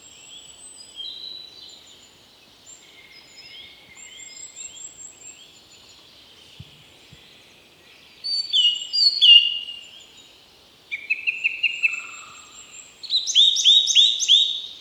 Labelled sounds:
Song Thrush (Turdus philomelos)
- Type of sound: song